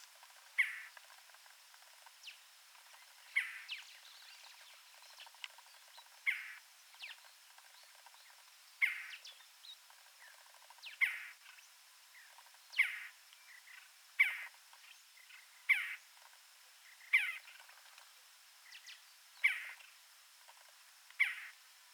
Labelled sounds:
Black-throated Barbet (Tricholaema melanocephala)
- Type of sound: call
- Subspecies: stigmatothorax
- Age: adult
- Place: Tortilis Camp, Amboseli, Kajiado County, Kenya
- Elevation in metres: 1200
- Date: 2020-11-30 15:24
- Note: Bird calling in acacia thorn in dry savannah. Recording extracted from camera video. Amplified and high pass filters applied to reduce camera noise using Audacity